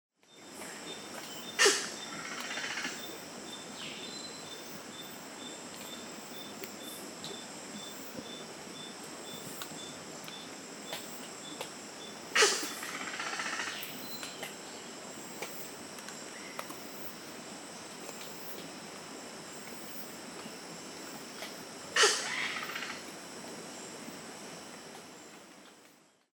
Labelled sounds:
Ivory-billed Coucal (Centropus menbeki)
- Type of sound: call, calls
- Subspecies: menbeki
- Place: Ok Isai, Niar River, West Sepik province, Papua New Guinea
- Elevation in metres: 115
- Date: 2010-05-28 09:00